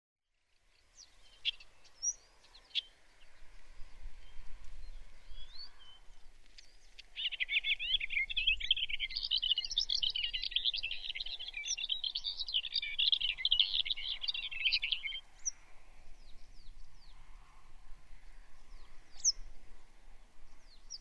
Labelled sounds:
Booted Warbler (Iduna caligata)
- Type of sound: song and call
- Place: Karasu river, Kazakhstan
- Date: 2023-05-27 12:00